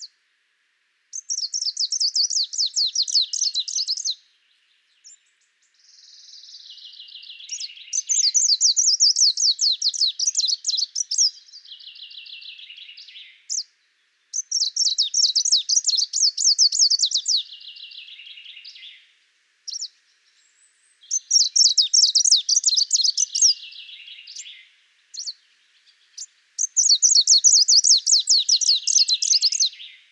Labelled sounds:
Greenish Warbler (Phylloscopus trochiloides)
- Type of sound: song